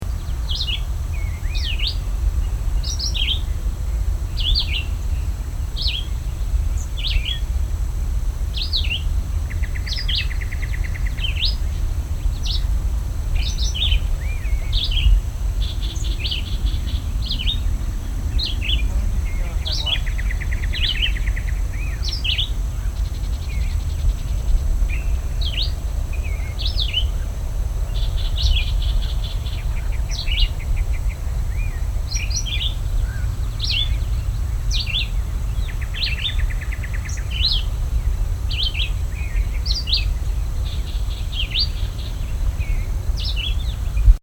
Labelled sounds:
Red-eyed Vireo (Vireo olivaceus)
- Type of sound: song
- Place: Eastside Bosque, So Valley, Bernalillo County, New Mexico, United States
- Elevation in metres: 1500
- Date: 2017-06-08 09:05
- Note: This is an amplified and trimmed recording of bird previously posted with unedited file. Bird remained hidden in dense fruiting Mulberry-Cottonwood-willow habitat at edge of the Rio Grande